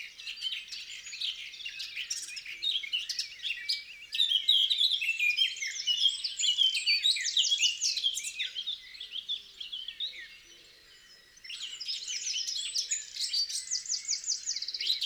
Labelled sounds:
Eurasian Blackcap (Sylvia atricapilla)
- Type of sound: song